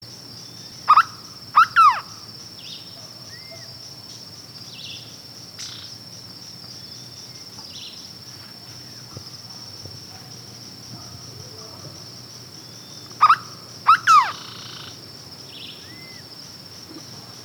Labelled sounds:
Hooded Berryeater (Carpornis cucullata)
- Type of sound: song
- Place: Cerros de Santa Silvana - Pelotas, Rio Grande do Sul, Brazil
- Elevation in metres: 200
- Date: 2009-01-22 08:44